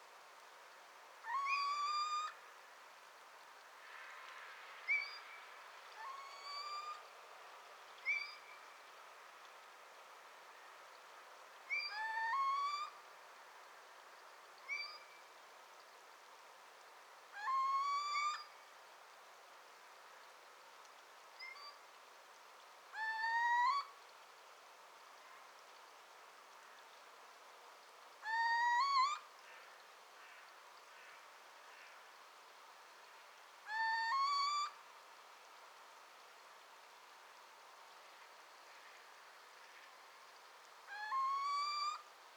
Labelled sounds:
Little Owl (Athene noctua)
- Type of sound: song